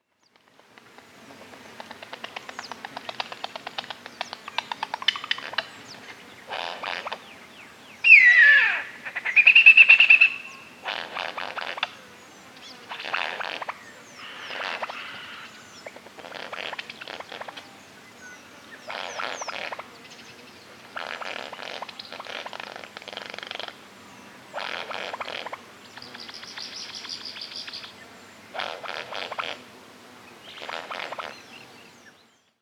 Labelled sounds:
Spotted Bowerbird (Chlamydera maculata)
- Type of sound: song
- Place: Bowra Station, near Cunnamulla, Queensland, Australia
- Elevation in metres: 200
- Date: 2015-10-15 08:30
- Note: Includes mimicry of Whistling Kite